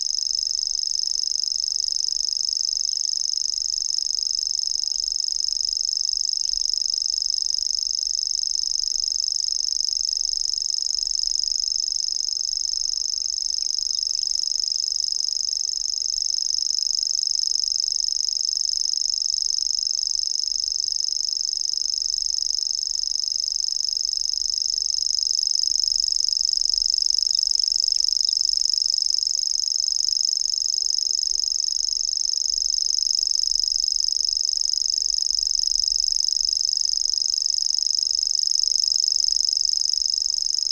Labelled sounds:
Common Grasshopper Warbler (Locustella naevia)
- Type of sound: song